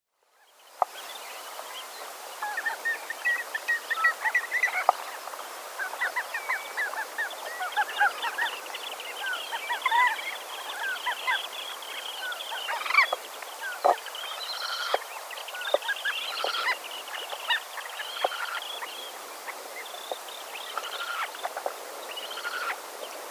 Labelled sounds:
Crab-plover (Dromas ardeola)
- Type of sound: call
- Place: Barr al Hikman, Oman
- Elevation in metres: 0
- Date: 2012-11-14 15:00
- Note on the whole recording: Begging calls and calls of adult